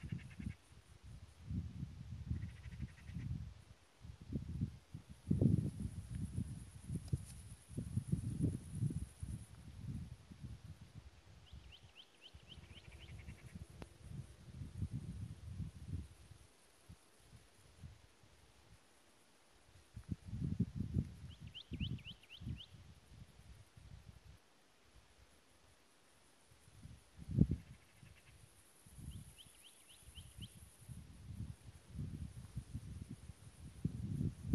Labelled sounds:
Western Rock Nuthatch (Sitta neumayer)
- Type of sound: song